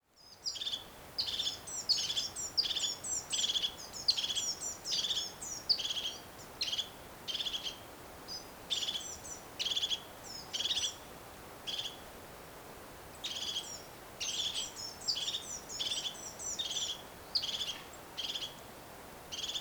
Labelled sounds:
European Crested Tit (Lophophanes cristatus)
- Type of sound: alarm call, call
- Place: Laterns (near Dornbirn), Dornbirn District, Vorarlberg, Austria
- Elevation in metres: 1600
- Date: 2021-10-20 14:45
- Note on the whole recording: subalpine spruce forest